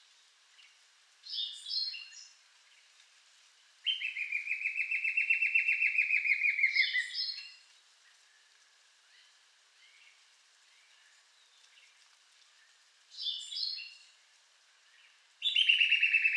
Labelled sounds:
Ivory-billed Woodcreeper (Xiphorhynchus flavigaster)
- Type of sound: song